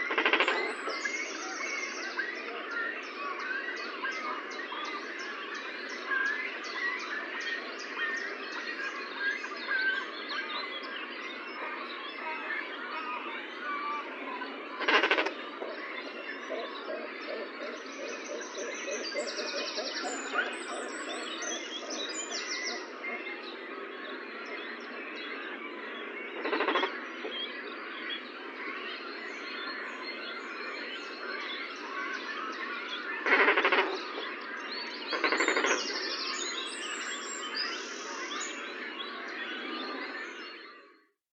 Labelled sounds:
Great Cormorant (Phalacrocorax carbo)